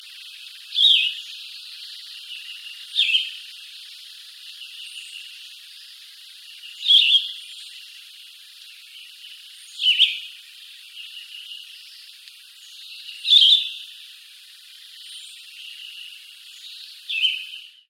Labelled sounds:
Yellow-throated Vireo (Vireo flavifrons)
- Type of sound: song
- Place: Silsbee, Hardin, Texas, United States
- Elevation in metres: 30